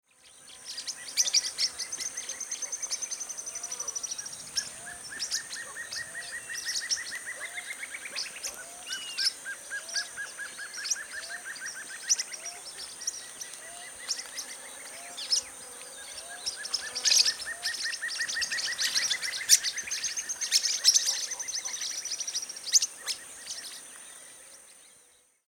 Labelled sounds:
Green-rumped Parrotlet (Forpus passerinus)
- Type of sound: call
- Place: Awala-Yalimapo, digue, French Guiana
- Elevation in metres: 2
- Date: 2010-09-11